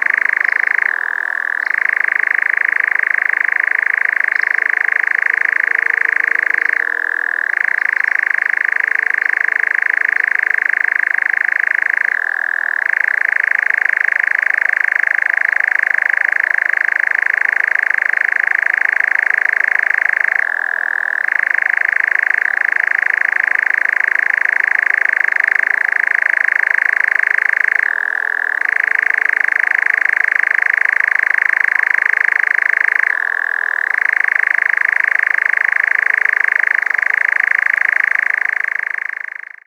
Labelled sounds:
European Nightjar (Caprimulgus europaeus)
- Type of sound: churring